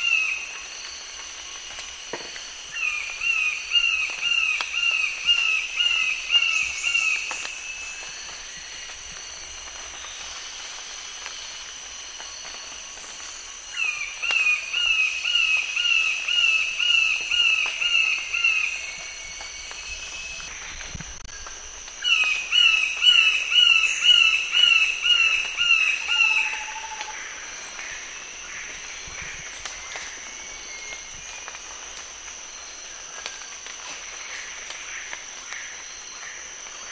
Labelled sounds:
Checker-throated Woodpecker (Chrysophlegma mentale)
- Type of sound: song